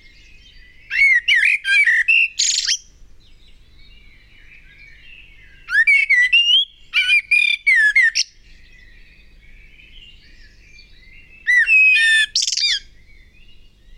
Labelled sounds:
Common Blackbird (Turdus merula)
- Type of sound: song